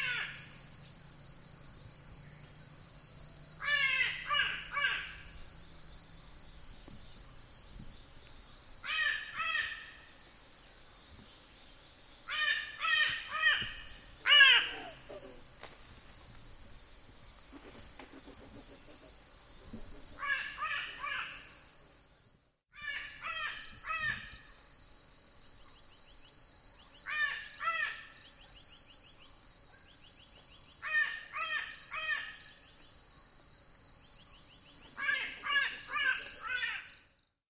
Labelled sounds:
Flores Crow (Corvus florensis)
- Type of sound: call